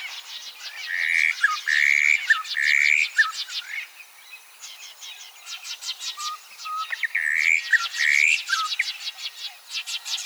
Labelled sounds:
White-browed Robin-Chat (Cossypha heuglini)
- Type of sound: song
- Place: Lake Mburo National Park, Kiruhura, Western Region, Uganda
- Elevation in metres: 1300
- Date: 2015-02-22 16:02
- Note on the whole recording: Same individual as in XC218085. Habitat: accacia savanna